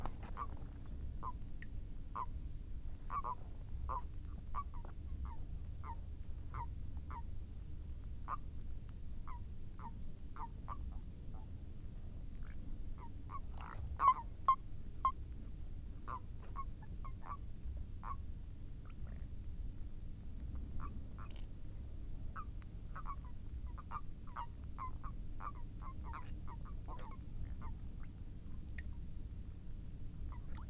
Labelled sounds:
Common Toad (Bufo bufo)
- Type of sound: advertisement call
- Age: adult
- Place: Ryedale District (near Helperthorpe), North Yorkshire, England, United Kingdom
- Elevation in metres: 80
- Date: 2024-03-18 21:50
- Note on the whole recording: Common toad and common frog call ... from an unattended time edited extended recording ... background noise ... toads and frogs spawning in a garden pond